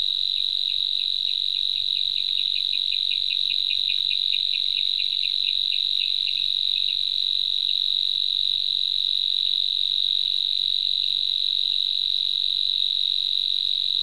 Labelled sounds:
Savi's Warbler (Locustella luscinioides)
- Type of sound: song